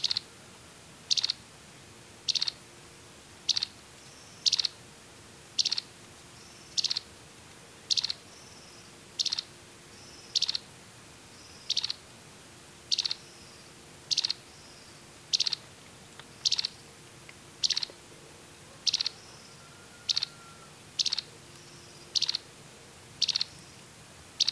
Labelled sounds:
White-throated Tyrannulet (Mecocerculus leucophrys)
- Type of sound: dawn song